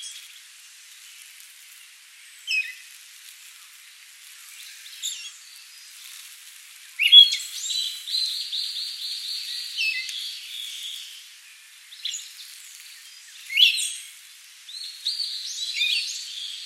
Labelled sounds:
Siberian Thrush (Geokichla sibirica)
- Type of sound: song